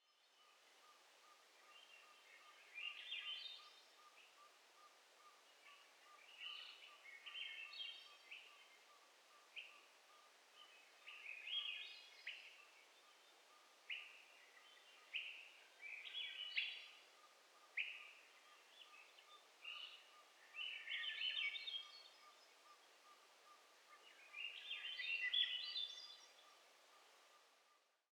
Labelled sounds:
Northern Saw-whet Owl (Aegolius acadicus)
- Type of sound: song
- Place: Mount Lorne, Canada
- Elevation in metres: 838
- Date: 2022-06-02 03:15